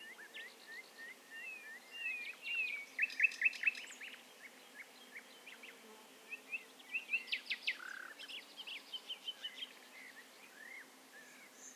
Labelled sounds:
Common Nightingale (Luscinia megarhynchos)
- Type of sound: song